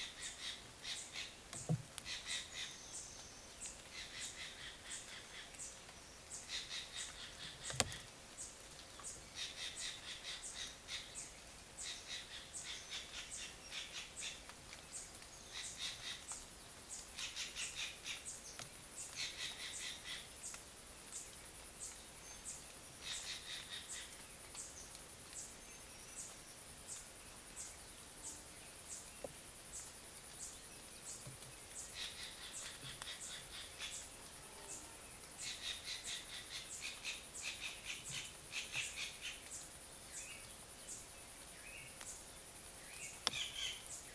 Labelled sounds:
Inca Jay (Cyanocorax yncas)
- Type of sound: call